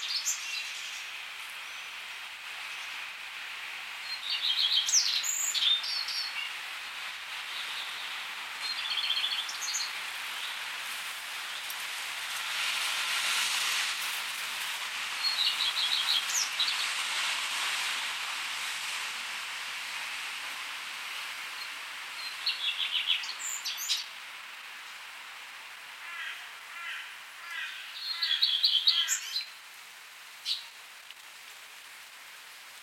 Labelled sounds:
Common Redstart (Phoenicurus phoenicurus)
- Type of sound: song